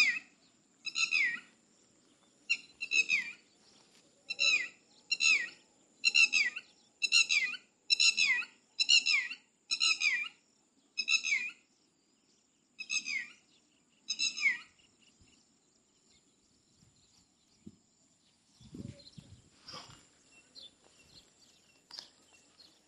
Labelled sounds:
Red-wattled Lapwing (Vanellus indicus)